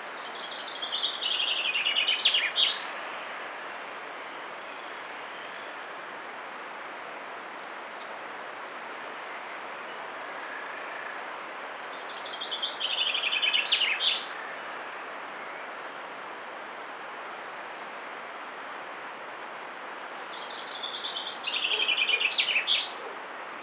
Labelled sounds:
Common Chaffinch (Fringilla coelebs)
- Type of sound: song